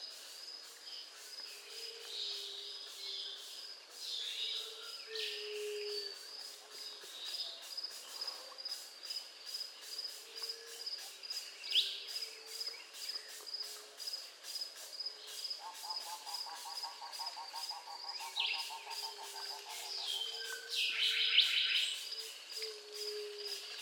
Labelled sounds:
Mangrove Cuckoo (Coccyzus minor)
- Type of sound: call